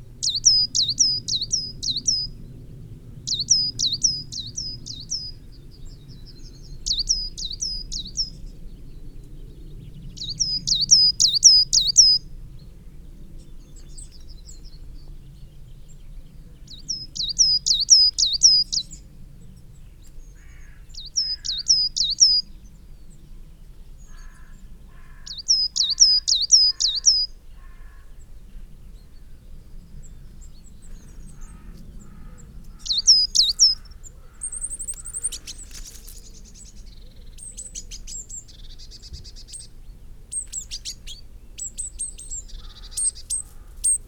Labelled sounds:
Coal Tit (Periparus ater)
- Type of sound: song